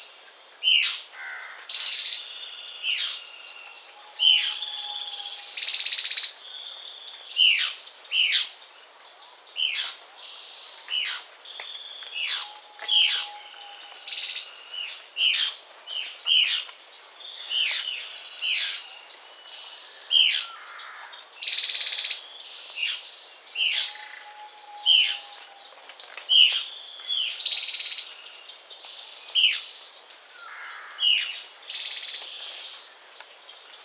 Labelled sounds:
Black-faced Antbird (Myrmoborus myotherinus)
- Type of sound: alarm call
- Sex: female
- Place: Sani Lodge, Sucumbíos, Ecuador
- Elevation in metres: 240
- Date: 2019-05-21 16:30